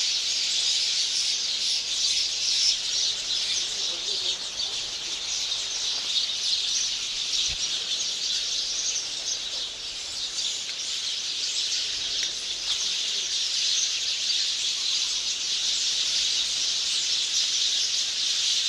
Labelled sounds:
House Sparrow (Passer domesticus)
- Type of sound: call